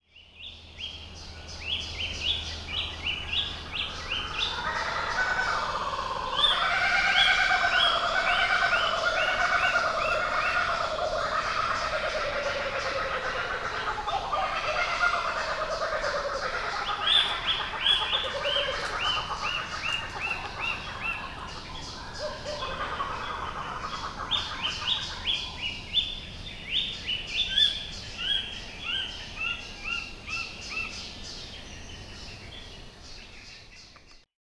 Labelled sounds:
Laughing Kookaburra (Dacelo novaeguineae)
- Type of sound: dawn song
- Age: adult
- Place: Kingfisher Park, Julatten Atherton Tableland Qld, Australia
- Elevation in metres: 420
- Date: 2014-09-27 06:00
- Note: Part of the dawn chorus recorded under the verandah on the deck outside the accommodation block